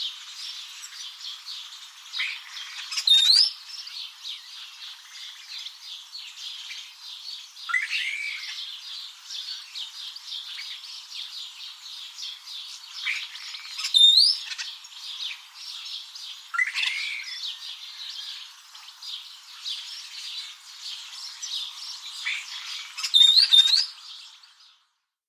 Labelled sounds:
Spotless Starling (Sturnus unicolor)
- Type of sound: song